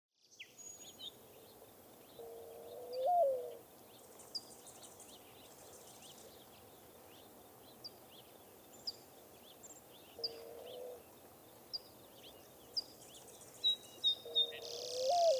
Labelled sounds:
Mourning Dove (Zenaida macroura)
- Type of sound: song
- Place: Otay Lakes, San Diego Co., California, United States
- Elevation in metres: 140
- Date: 2015-05-03 07:49
- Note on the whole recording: hidden in chaparral